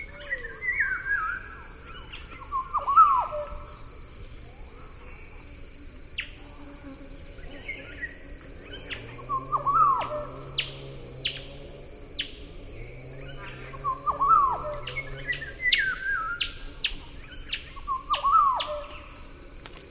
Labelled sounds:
New Guinea Friarbird (Philemon novaeguineae)
- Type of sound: song
- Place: Sorong Timur, Kota Sorong, Papua Barat, Indonesia
- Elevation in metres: 140
- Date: 2017-09-09 15:00